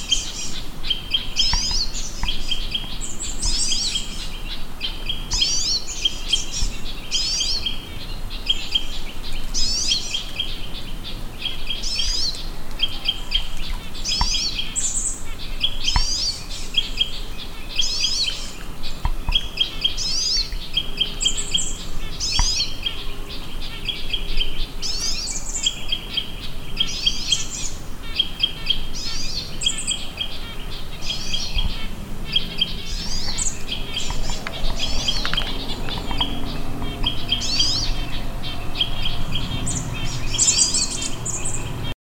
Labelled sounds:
Red Crossbill (Loxia curvirostra)
- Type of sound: call